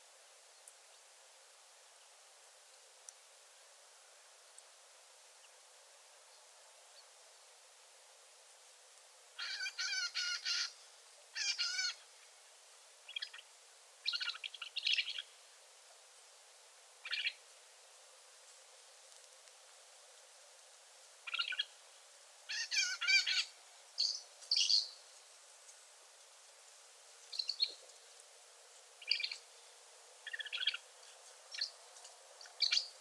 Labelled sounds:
Great Grey Shrike (Lanius excubitor)